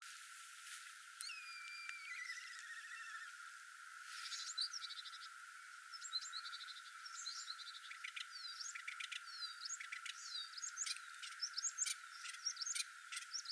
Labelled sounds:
Common Starling (Sturnus vulgaris)
- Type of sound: call, imitation, song, imitation milvus and buteo calls
- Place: Tsivilskiy rayon, Chuvash Republic, Russian Federation
- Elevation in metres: 140
- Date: 2014-04-21 19:30